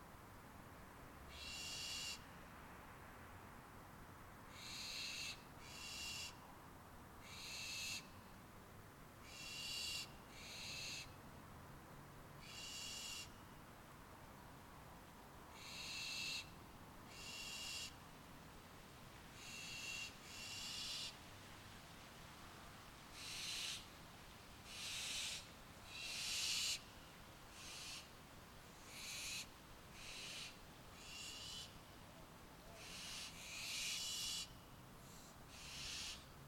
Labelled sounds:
Western Barn Owl (Tyto alba)